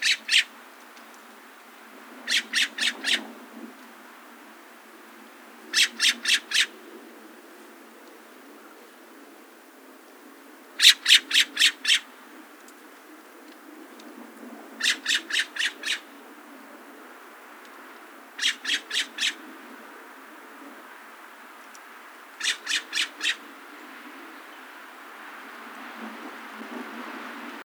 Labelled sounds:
Woodhouse's Scrub Jay (Aphelocoma woodhouseii)
- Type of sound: call